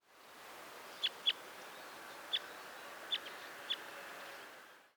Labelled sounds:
Parrot Crossbill (Loxia pytyopsittacus)
- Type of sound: flight call
- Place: Sääre, Torgu vald, Saaremaa, Estonia
- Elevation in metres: 10
- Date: 2022-10-23 08:30
- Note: hpf, confirmed by J. Rochefort